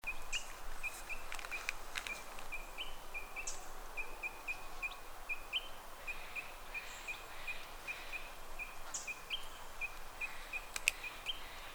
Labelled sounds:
Steller's Jay (Cyanocitta stelleri)
- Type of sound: call
- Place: Rocky Point Bird Observatory, Metchosin, Vancouver Island, BC, Canada
- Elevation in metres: 10
- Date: 2012-09-20 12:42
- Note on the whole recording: Includes sounds of Steller's Jays pulling acorns off Garry oaks. Recorded on a Marantz PMD661 recorder using a Sennheiser ME66 microphone